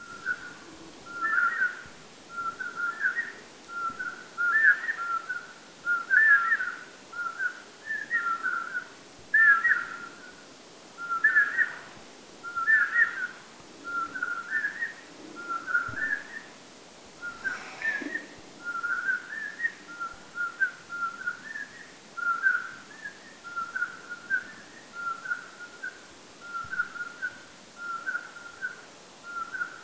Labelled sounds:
Common Poorwill (Phalaenoptilus nuttallii)
- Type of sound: call
- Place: Old Blewitt Pass, Kittitas County, Washington, United States
- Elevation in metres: 1200
- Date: 2016-05-01 21:00
- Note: Multiple birds calling shortly after dark. This is an early arrival for birds in this location